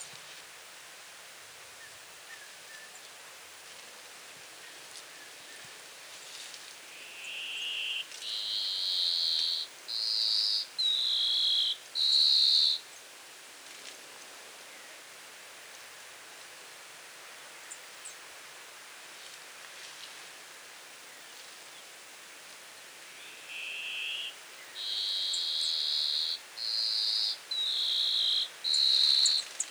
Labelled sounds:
Plain-colored Seedeater (Catamenia inornata)
- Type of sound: song